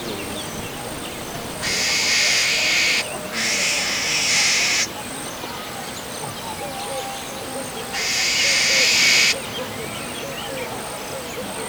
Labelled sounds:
Northern Fiscal (Lanius humeralis)
- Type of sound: call
- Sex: male
- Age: adult
- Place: Gem West (near Imbo), Rangwe, Homa Bay County, Kenya
- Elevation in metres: 1300
- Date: 2023-05-31 07:30